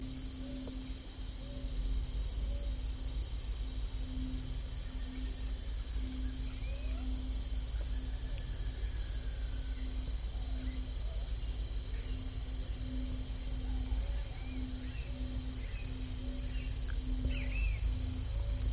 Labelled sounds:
White-chinned Sapphire (Chlorestes cyanus)
- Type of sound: song
- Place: Reserva Ecológica de Guapiaçu, RJ, Brazil
- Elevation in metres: 30
- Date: 2010-02-15 08:15